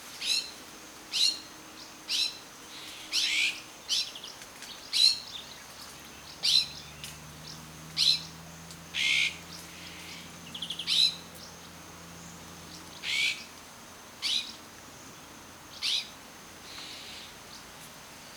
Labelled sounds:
Iberian Magpie (Cyanopica cooki)
- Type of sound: begging call, call
- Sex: female, male
- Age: juvenile
- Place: Santiago (near Tavira), Tavira, Faro, Portugal
- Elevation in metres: 10
- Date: 2019-07-12 11:05